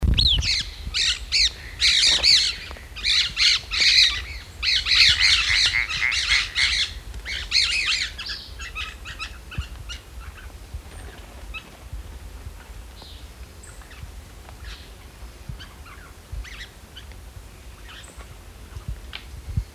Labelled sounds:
Santa Marta Parakeet (Pyrrhura viridicata)
- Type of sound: call
- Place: Magdalena: San Lorenzo ridge, Sierra Nevada de Santa Marta, Colombia
- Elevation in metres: 2220
- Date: 2007-02-11 08:10
- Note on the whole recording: Humid forest. Krabbe (2008) cut 3. Tape reference: B 48-54, 56-57